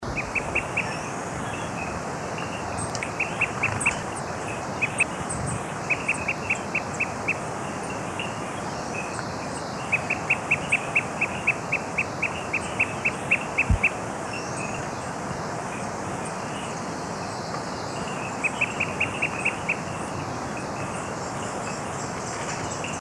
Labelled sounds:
Rufous-bellied Bush Tyrant (Myiotheretes fuscorufus)
- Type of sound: song
- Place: Cochabamba: 1 km NE Saila Pata, Ayopaya range, Bolivia
- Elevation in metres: 3200
- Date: 1997-10-16 06:30
- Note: Tall Podocarpus forest. Seen well. Ref.: CLXIVA 144-149